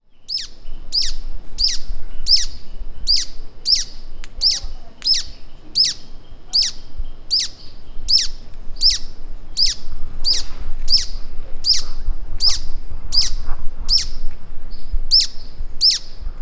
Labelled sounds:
Golden-crowned Flycatcher (Myiodynastes chrysocephalus)
- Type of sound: call
- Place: San Isidro lodge, Napo, Ecuador
- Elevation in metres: 2200
- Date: 2011-06-11 10:00